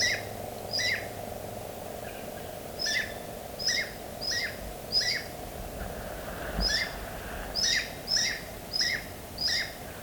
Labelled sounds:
Great Thrush (Turdus fuscater)
- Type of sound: call